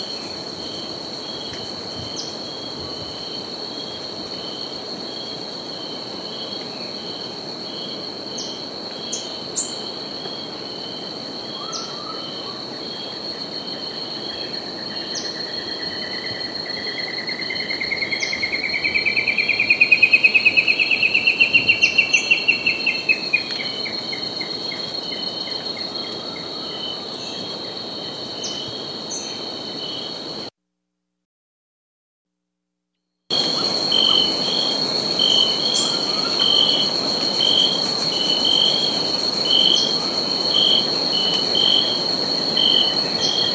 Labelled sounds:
Tyrannine Woodcreeper (Dendrocincla tyrannina)